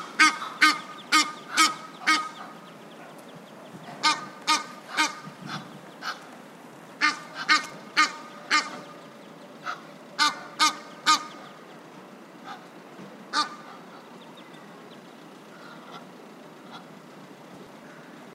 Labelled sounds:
Egyptian Goose (Alopochen aegyptiaca)
- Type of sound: call